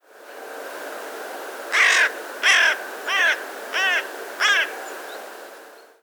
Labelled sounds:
Hooded Crow (Corvus cornix)
- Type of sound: flight call
- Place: Tychy Hetmańska (near Tychy), Tychy, śląskie, Poland
- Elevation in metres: 260
- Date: 2019-11-17 06:48
- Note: Recorded in the city, high pass filter 350 Hz 48 dB, ZOOM H1n